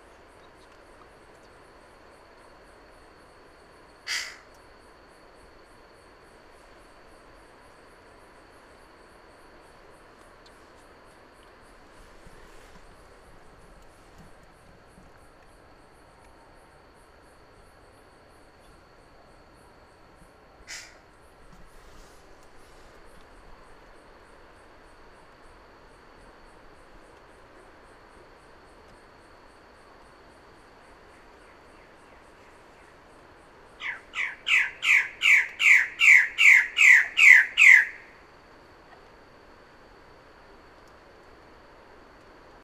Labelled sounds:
Magnificent Bird-of-paradise (Diphyllodes magnificus)